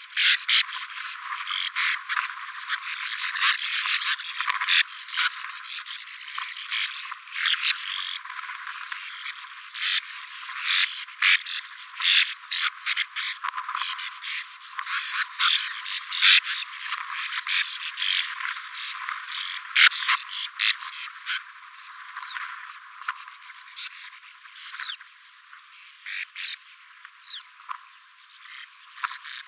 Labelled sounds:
Pale Martin (Riparia diluta)